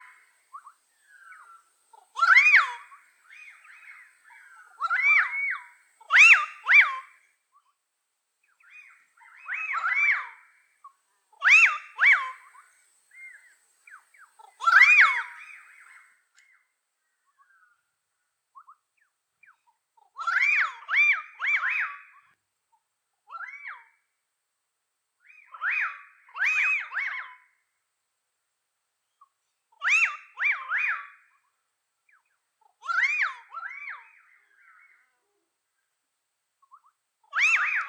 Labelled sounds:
Pied Currawong (Strepera graculina)
- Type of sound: flight call, song
- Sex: male
- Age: adult
- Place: Mount Archer, Rockhampton Regional, Queensland, Australia
- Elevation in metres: 550
- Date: 2019-12-16 10:25
- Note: Several birds gathered in canopy of trees and calling constantly and answering each other